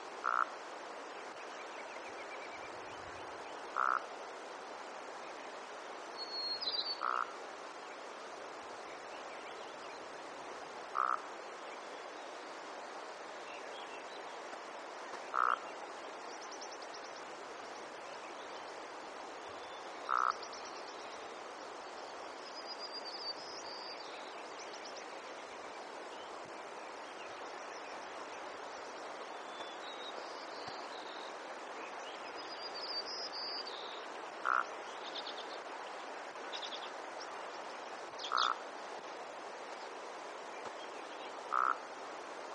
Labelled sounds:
Northern Raven (Corvus corax)
- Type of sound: call